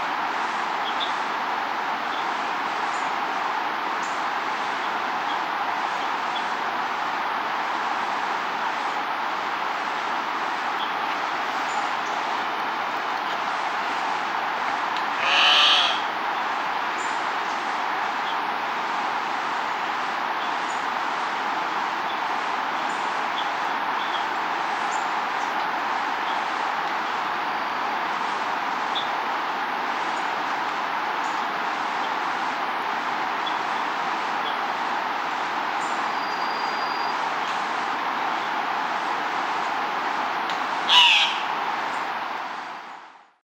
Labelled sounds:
Andean Cock-of-the-rock (Rupicola peruvianus)